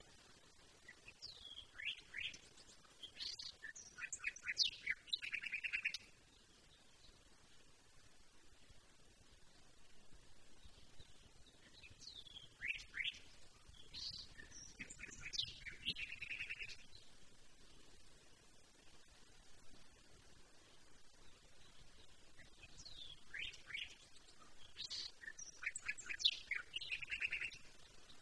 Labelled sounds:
Sinaloa Wren (Thryophilus sinaloa)
- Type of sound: song
- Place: SE of Sayulita Nayarit Mexico, Mexico
- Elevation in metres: 40
- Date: 2017-06-17 10:30